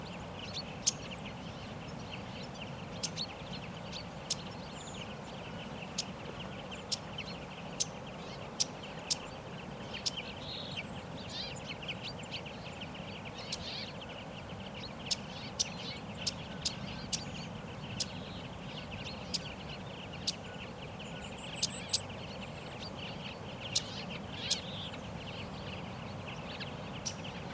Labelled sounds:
Cetti's Warbler (Cettia cetti)
- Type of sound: call
- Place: Carolles, Manche, Normandie, France
- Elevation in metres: 40
- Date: 2021-11-10 08:00